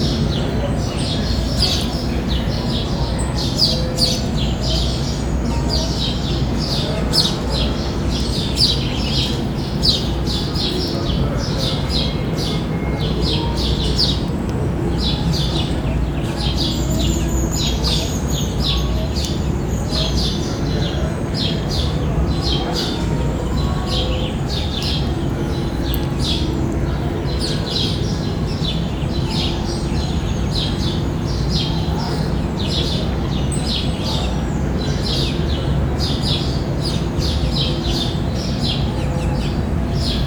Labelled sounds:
House Sparrow (Passer domesticus)
- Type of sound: call